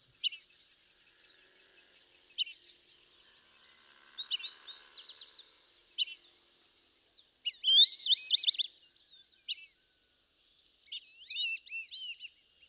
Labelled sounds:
Black-bellied Whistling Duck (Dendrocygna autumnalis)
- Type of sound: flight call
- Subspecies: fulgens
- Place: Güendulain, Rojas de Cuauhtémoc, Oaxaca, Mexico
- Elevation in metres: 1600
- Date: 2023-07-17 09:11